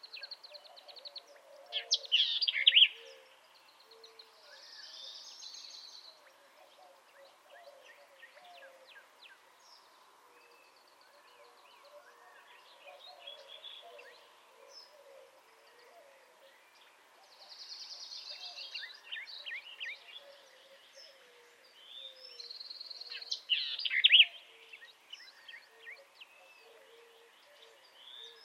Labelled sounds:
White-eyed Vireo (Vireo griseus)
- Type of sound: song